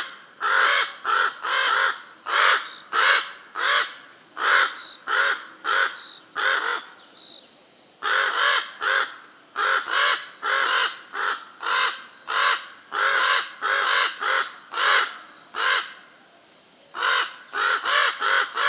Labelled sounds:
Northern Raven (Corvus corax)
- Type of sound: alarm call